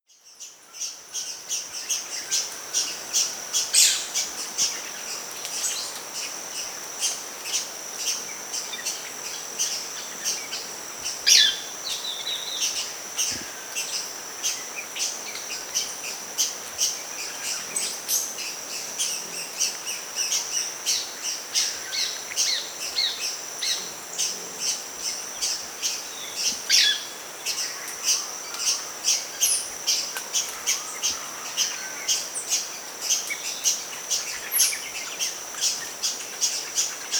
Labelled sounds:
White-bearded Manakin (Manacus manacus)
- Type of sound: call
- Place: Roura, Montagne des Chevaux, French Guiana
- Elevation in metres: 110
- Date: 2020-01-01 16:30